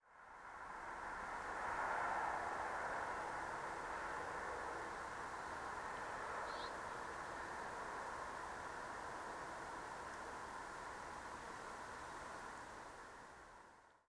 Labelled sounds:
Twite (Linaria flavirostris)
- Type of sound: call, flight call
- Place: Robertsfors Ö, Robertsfors Municipality, Västerbottens län, Sweden
- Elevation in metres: 0
- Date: 2022-10-22 10:00